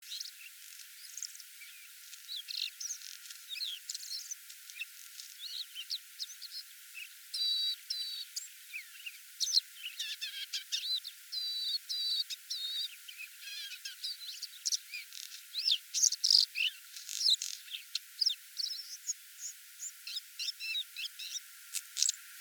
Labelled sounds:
Bluethroat (Luscinia svecica)
- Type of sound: song
- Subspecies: pallidogularis
- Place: Kazaly District, Kyzylorda Province, Kazakhstan
- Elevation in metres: 90
- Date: 2014-04-30 06:00